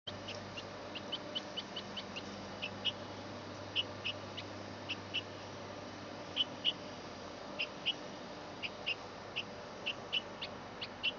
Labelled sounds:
Red-vented Bulbul (Pycnonotus cafer)
- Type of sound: call, drumming
- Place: BTPS-DEEPNAGAR-500 MW TURBINE/400KV YARD ROAD, India
- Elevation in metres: 220
- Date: 2018-03-02